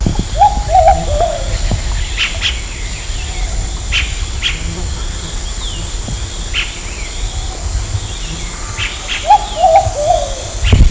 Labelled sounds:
Plumbeous Pigeon (Patagioenas plumbea)
- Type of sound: call
- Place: Cocha Cashu Biological Station, Manu National Park, Peru
- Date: 2001-09-08
- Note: series of two songs/calls. Habitat: Evergreen lowland forest, Flood plain forest. Ref: CC6B200